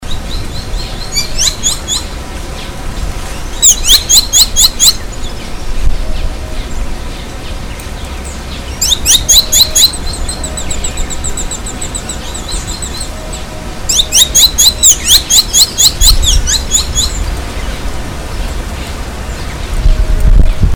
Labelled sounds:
Carib Grackle (Quiscalus lugubris)
- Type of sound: song
- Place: Cabo de la Vela (Guajira), Colombia
- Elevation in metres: 50
- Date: 2005-07-26 08:00